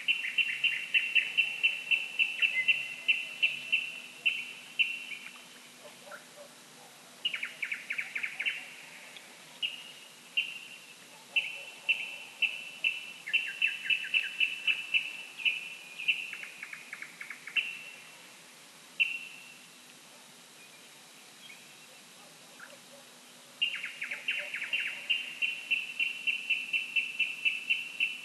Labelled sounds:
Water Rail (Rallus aquaticus)
- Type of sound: song